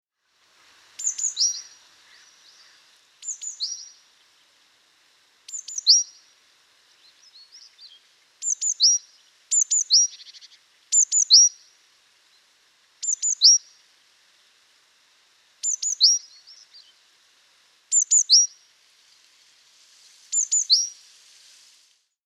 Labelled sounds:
Great Tit (Parus major)
- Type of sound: song
- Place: Groot Schietveld, Brecht, Antwerpen, Belgium
- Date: 2009-03-14